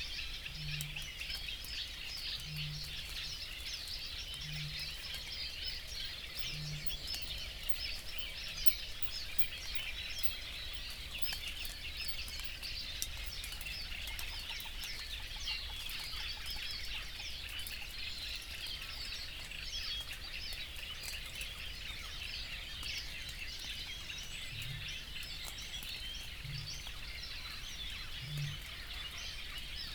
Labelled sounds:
Eurasian Bittern (Botaurus stellaris)
- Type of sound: song